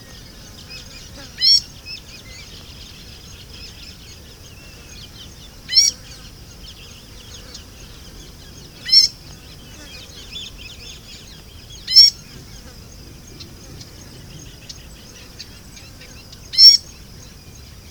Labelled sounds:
Grey-backed Camaroptera (Camaroptera brevicaudata)